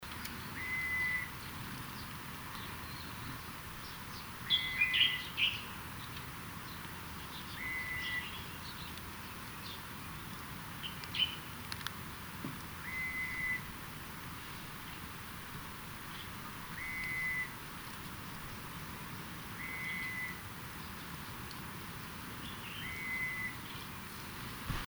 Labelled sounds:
Brubru (Nilaus afer)
- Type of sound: song
- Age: adult
- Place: Langue de Barbarie NP, Saint-Louis, Senegal
- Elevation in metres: 0
- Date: 2020-02-28 12:30
- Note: Probably the same bird as XC575052 and XC575053. Editing: High-pass filter, some amplification. Equipment: Olympus LS-12 digital recorder with an internal microphone